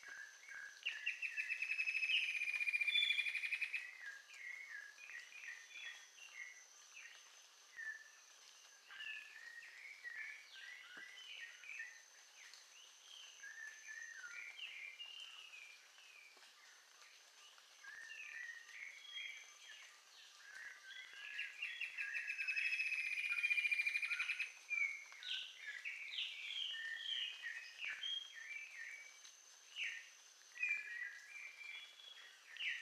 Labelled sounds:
Straight-billed Woodcreeper (Dendroplex picus)